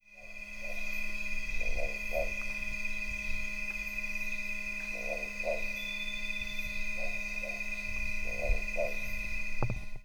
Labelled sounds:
Halmahera Boobook (Ninox hypogramma)
- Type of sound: song
- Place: Foli Logging Track, Halmahera, Indonesia
- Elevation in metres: 120
- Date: 2014-11-20 05:00
- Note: Interference from Sony pcm connection reducing quality